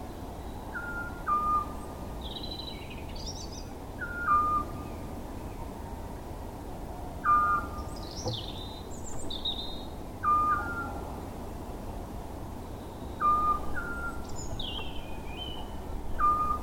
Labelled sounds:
Eurasian Scops Owl (Otus scops)
- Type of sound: song